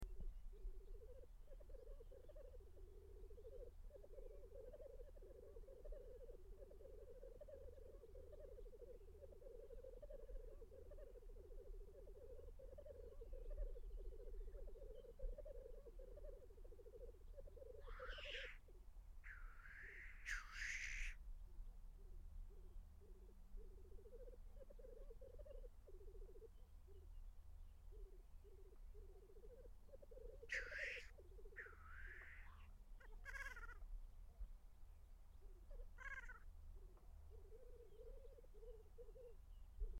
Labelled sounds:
Black Grouse (Lyrurus tetrix)
- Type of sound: call, song
- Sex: male
- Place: Am Blàr Dubh, Ros an Ear, Na Gaidhealtachd, Scotland, United Kingdom
- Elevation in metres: 120
- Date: 2019-04-18 06:00
- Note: Three males displaying at a lek, two males directly competing with a third bird some distance away